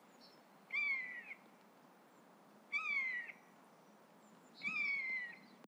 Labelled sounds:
Eurasian Jay (Garrulus glandarius)
- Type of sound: call
- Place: Dahme-Spreewald (near Heidesee), Brandenburg, Germany
- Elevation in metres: 40
- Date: 2020-02-29 13:14